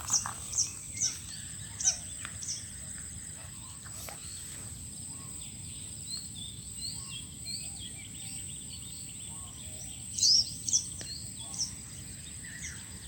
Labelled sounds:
Eastern Yellow Wagtail (Motacilla tschutschensis)
- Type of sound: call
- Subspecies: tschutschensis
- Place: Leanyer, City of Darwin, Northern Territory, Australia
- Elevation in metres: 10
- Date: 2023-03-25 08:27